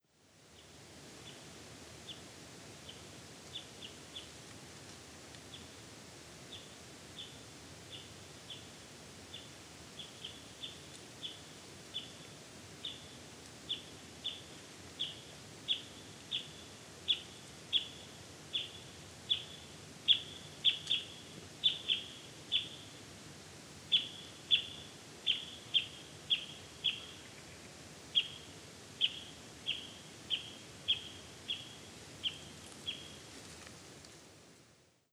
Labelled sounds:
Parrot Crossbill (Loxia pytyopsittacus)
- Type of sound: flight call
- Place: Styggrubba, Vilhelmina Municipality, Västerbottens län, Sweden
- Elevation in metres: 550
- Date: 2022-09-21 10:30